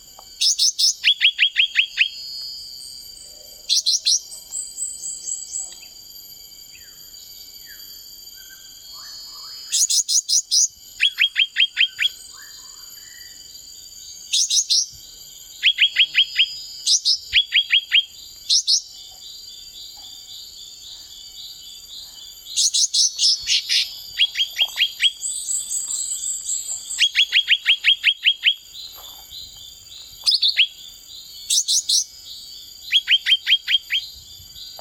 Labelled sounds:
Blue-winged Leafbird (Chloropsis moluccensis)
- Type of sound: song
- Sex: female
- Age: adult
- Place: Kota Tinggi, Johor, Malaysia
- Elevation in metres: 10
- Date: 2022-05-29 10:28